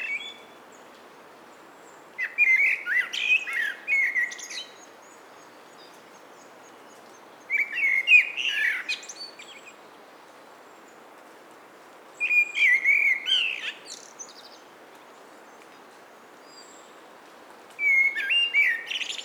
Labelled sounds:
Common Blackbird (Turdus merula)
- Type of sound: song